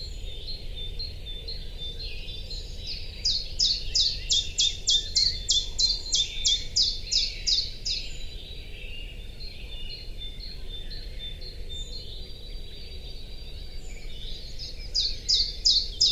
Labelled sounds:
Common Chiffchaff (Phylloscopus collybita)
- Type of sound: song